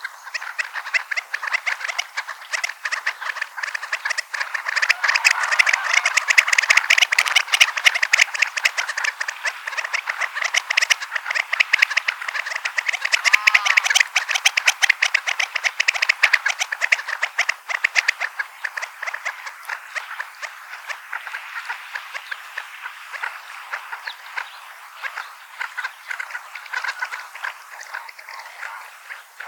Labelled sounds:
Pied Avocet (Recurvirostra avosetta)
- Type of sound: call